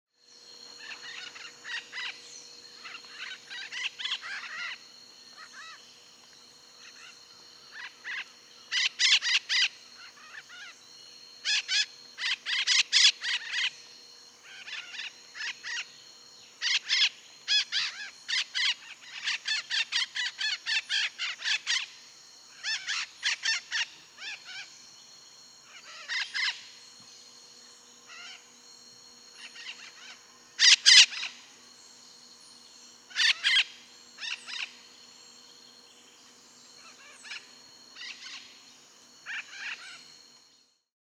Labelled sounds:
Red-shouldered Macaw (Diopsittaca nobilis)
- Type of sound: call flight
- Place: Colakreek, Para, Suriname
- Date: 2014-03-22 09:00